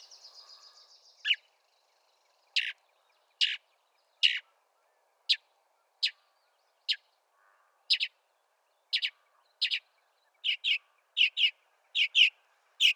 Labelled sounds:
Northern Mockingbird (Mimus polyglottos)